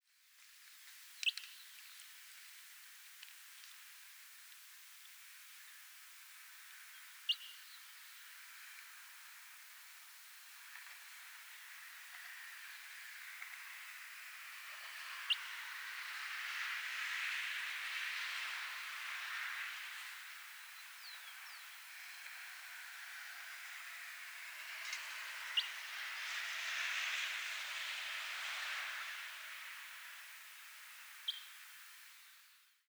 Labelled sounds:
Great Shrike-Tyrant (Agriornis lividus)
- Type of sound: alarm call
- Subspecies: lividus
- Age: adult
- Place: Quebrada Carrizal - Carrizal Bajo - Región de Atacama - Chile, Chile
- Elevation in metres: 10
- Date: 2017-08-13 07:54